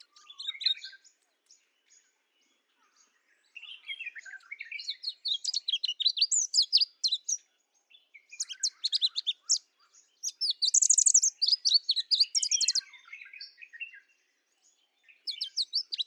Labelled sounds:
Pallas's Leaf Warbler (Phylloscopus proregulus)
- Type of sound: subsong